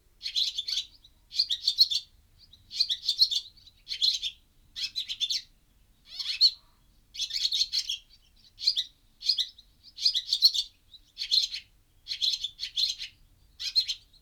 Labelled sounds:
Barn Swallow (Hirundo rustica)
- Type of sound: song